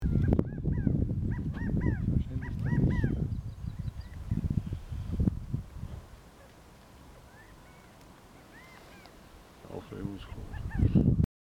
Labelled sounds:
California Quail (Callipepla californica)
- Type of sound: call
- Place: Catavina, Baja California, Mexico
- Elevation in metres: 550
- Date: 2013-02-12 16:30
- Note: male calling from a boulder rock close to the village of Catavina - lots of wind when recording (a tourist interrupting)